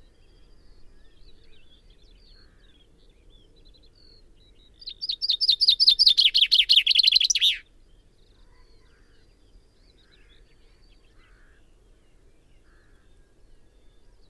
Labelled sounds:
Common Chaffinch (Fringilla coelebs)
- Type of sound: song